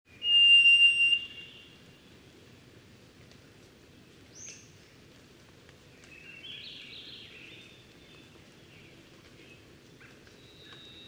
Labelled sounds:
Varied Thrush (Ixoreus naevius)
- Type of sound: song
- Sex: male
- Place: Knouff Lake, British Columbia, Canada
- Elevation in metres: 1200
- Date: 1992-06-23 07:00
- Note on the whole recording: Mono. Sennheiser mic with analog tape cassette